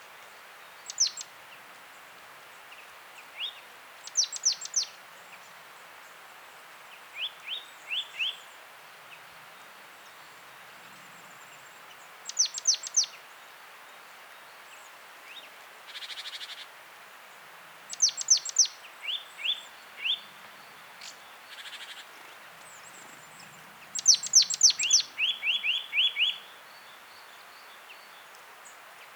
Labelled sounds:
Great Tit (Parus major)
- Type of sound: alarm call